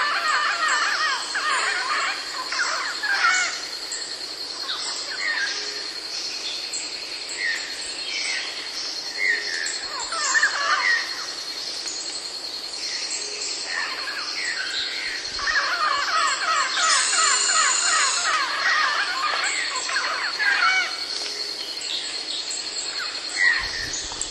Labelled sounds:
Red-browed Amazon (Amazona rhodocorytha)